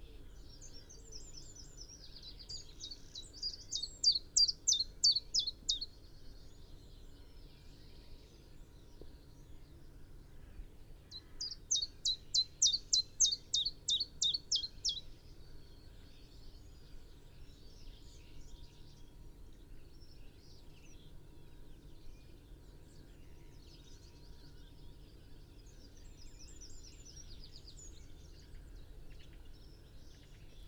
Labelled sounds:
Common Chiffchaff (Phylloscopus collybita)
- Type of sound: song